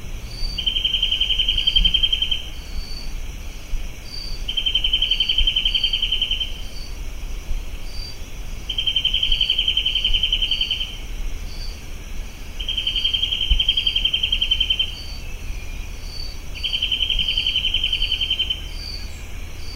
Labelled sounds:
Trilling Gnatwren (Ramphocaenus melanurus)
- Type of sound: song